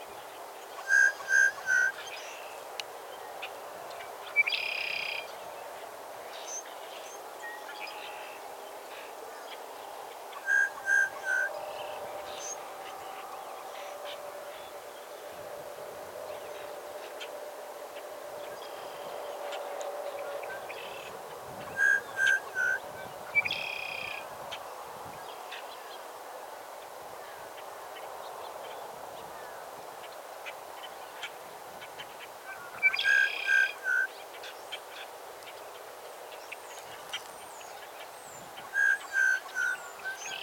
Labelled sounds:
Red-winged Blackbird (Agelaius phoeniceus)
- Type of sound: song